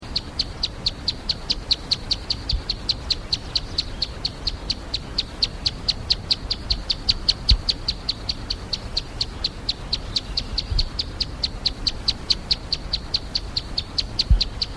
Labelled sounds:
Bolivian Earthcreeper (Tarphonomus harterti)
- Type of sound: song
- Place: Río Alizos, Tariquia, Tarija, Bolivia
- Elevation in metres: 2600
- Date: 1992-10-15 6:20
- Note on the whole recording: Certainty: 99%. Not seen well